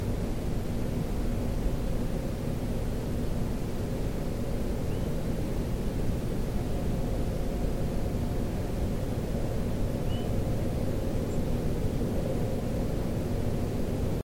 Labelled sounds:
Swainson's Thrush (Catharus ustulatus)
- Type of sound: flight call, nocturnal flight call, nfc
- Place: Dover, Kent County, Delaware, United States
- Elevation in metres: 10
- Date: 2016-05-24 23:30